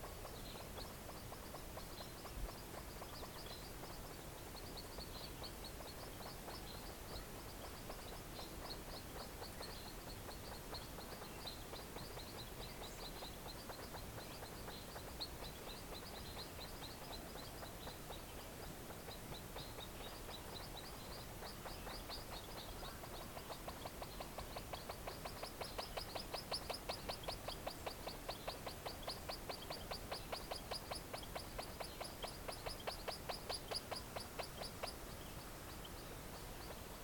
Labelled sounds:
Ruffed Grouse (Bonasa umbellus)
- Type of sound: call